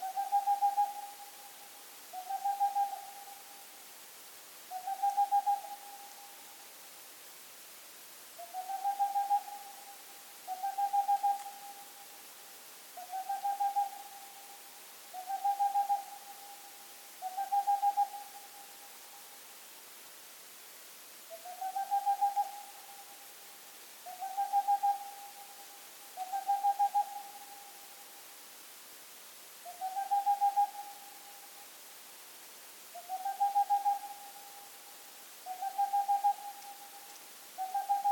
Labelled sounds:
Boreal Owl (Aegolius funereus)
- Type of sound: song